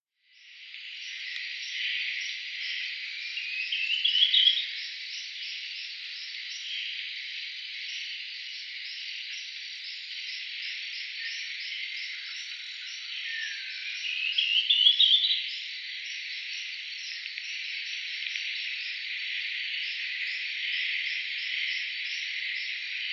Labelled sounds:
Wedge-billed Woodcreeper (Glyphorynchus spirurus)
- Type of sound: song
- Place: Amazon Manu Lodge, Madre de Dios, Peru
- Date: 2009-07-23 07:00
- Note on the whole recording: ID certainty 100%. (Archiv. tape 543 side A track 105 seq. A)